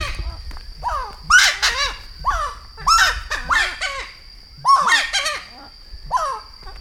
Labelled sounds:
Giant Wood Rail (Aramides ypecaha)
- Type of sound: song
- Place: Pilcomayo, Formosa, Argentina
- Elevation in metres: 80
- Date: 2018-04-20 08:00